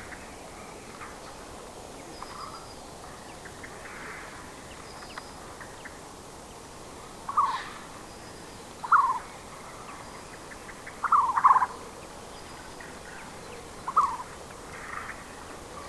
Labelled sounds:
Eurasian Jay (Garrulus glandarius)